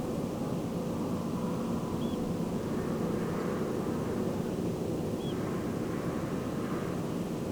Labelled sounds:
Eurasian Oystercatcher (Haematopus ostralegus)
- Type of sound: nocturnal flight call
- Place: Moeskroen, Henegouwen, Waals Gewest, Belgium
- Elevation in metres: 30
- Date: 2020-05-07 00:25